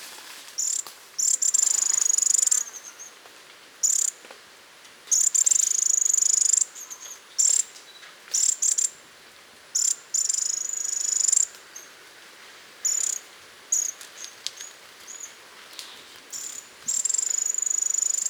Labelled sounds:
Golden-crowned Spadebill (Platyrinchus coronatus)
- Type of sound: call, song
- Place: Machadinho d'Oeste, Rondônia, Brazil
- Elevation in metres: 120
- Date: 2023-09-23 09:30